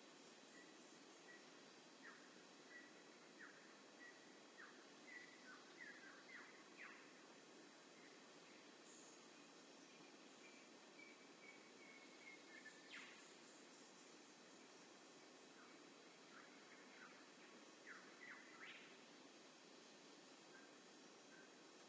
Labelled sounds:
Black-chinned Whistler (Pachycephala mentalis)
- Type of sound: song